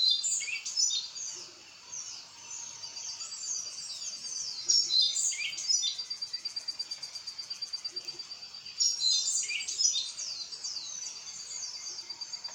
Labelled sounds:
Orange-billed Nightingale-Thrush (Catharus aurantiirostris)
- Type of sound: song